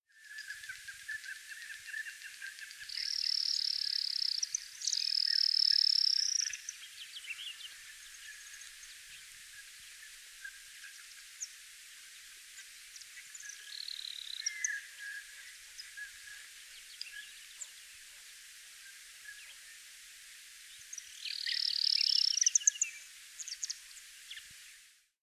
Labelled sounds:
Cream-winged Cinclodes (Cinclodes albiventris)
- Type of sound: song
- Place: Junin Lake, Junín, Peru
- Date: 2008-08-01 07:15
- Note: ID certainty 100%. (Archiv. tape 535 side A track 42 seq. A)